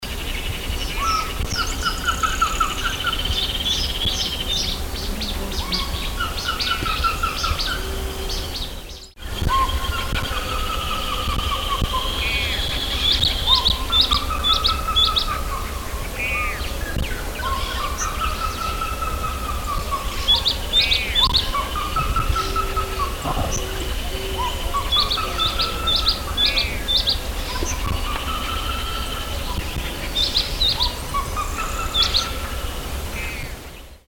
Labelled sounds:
Black-legged Seriema (Chunga burmeisteri)
- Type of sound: song
- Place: La Rioja: RP 25 (3), Argentina
- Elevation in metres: 331
- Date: 2019-11-01 07:16